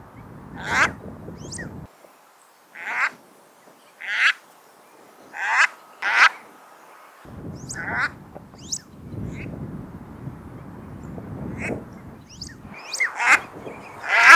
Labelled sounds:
Common Shelduck (Tadorna tadorna)
- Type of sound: alarm call, call, flight call
- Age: juvenile
- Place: Hyères, Var, Provence-Alpes-Côte d'Azur, France
- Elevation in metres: 0
- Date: 2017-06-18 20:00